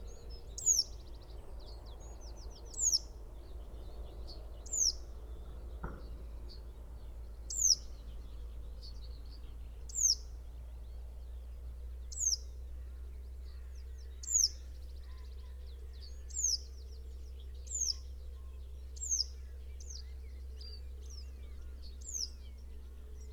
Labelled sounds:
Western Yellow Wagtail (Motacilla flava)
- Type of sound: call, flight call, song
- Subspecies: flavissima
- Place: Ryedale District, (near Helperthorpe), North Yorkshire, England, United Kingdom
- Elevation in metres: 80
- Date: 2019-05-10 05:49